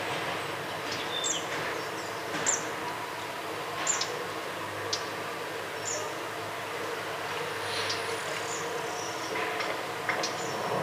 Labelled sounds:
Zitting Cisticola (Cisticola juncidis)
- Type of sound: flight call
- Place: Montpellier, Hérault, Occitanie, France
- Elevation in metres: 40
- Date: 2023-03-15 09:38
- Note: over the roofs of the city